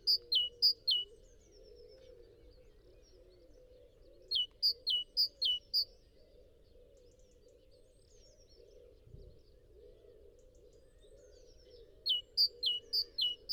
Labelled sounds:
Great Tit (Parus major)
- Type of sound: song